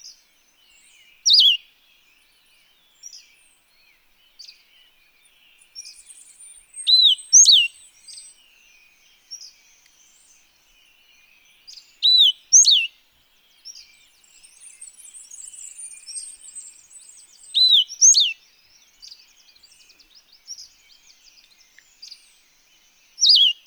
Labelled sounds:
Slaty Brushfinch (Atlapetes schistaceus)
- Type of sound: song